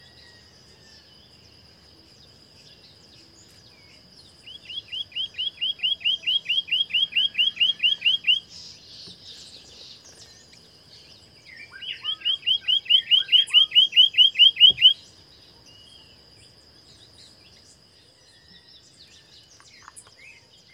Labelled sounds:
Scrub Greenlet (Hylophilus flavipes)
- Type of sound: song
- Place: Ibague, Tolima, Colombia
- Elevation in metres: 1200
- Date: 2020-10-01 06:56